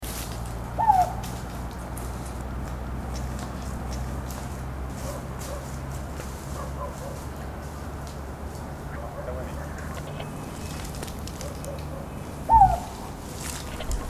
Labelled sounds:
Collared Scops Owl (Otus lettia)
- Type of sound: song
- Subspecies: erythrocampe
- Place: Hangzhou Botanical Gardens, Hangzhou Shi, Zhejiang Sheng, China
- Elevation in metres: 20
- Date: 2013-03-12 21:00